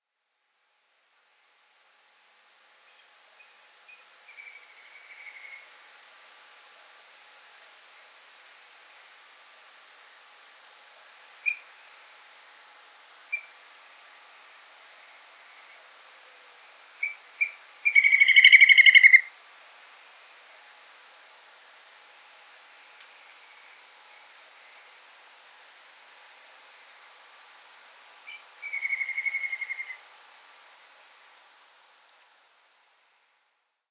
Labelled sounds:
Little Grebe (Tachybaptus ruficollis)
- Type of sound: flight call, nocturnal flight call
- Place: Ida Gerhard, Netherlands
- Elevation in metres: 10
- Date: 2020-06-24 03:10